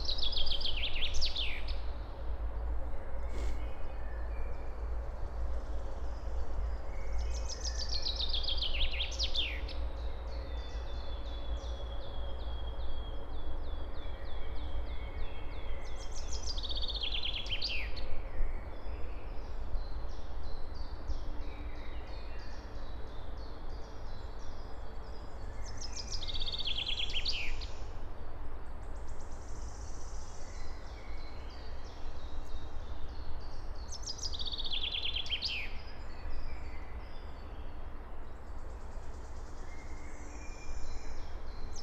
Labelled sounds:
Common Chaffinch (Fringilla coelebs)